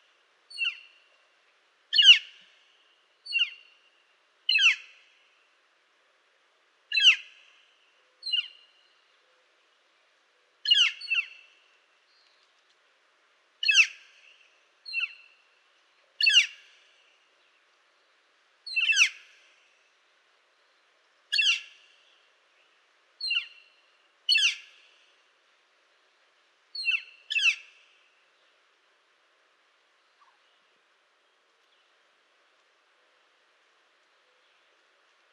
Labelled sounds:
Northern Flicker (Colaptes auratus)